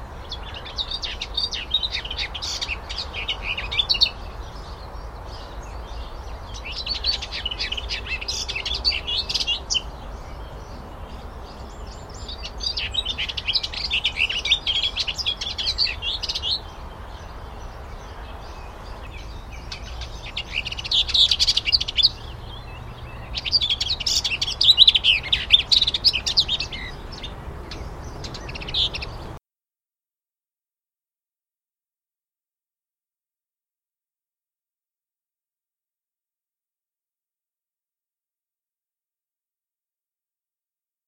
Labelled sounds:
Lesser Whitethroat (Curruca curruca)
- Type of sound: song